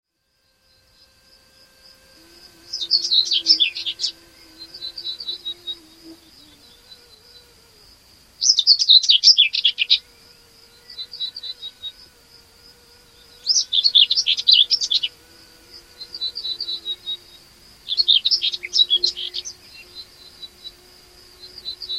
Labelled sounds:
Common Whitethroat (Curruca communis)
- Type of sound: song
- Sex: male
- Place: Yurta, Krastevich, Plovdiv Province, Bulgaria
- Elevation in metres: 600
- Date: 2017-05-19 16:00